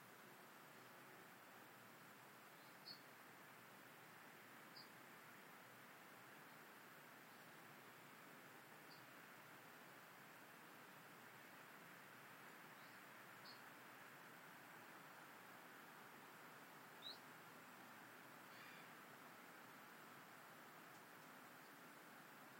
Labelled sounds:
Yellowhammer (Emberiza citrinella)